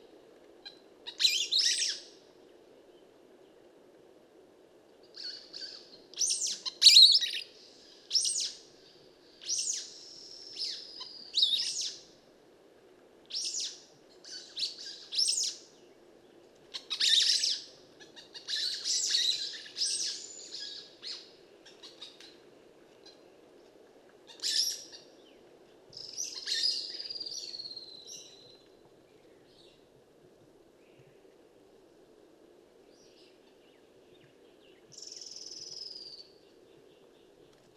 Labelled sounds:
Sulphur-bellied Flycatcher (Myiodynastes luteiventris)
- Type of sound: call